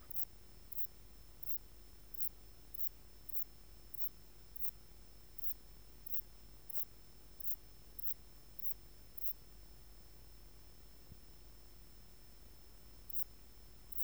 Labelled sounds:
Alpine Saddle-backed Bush-cricket (Ephippiger terrestris)
- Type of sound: calling song
- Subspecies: terrestris
- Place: Hautes Alpes, Col dell` Agnello, 5 km NE St. Veran, France
- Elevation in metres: 1740
- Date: 1987-09-04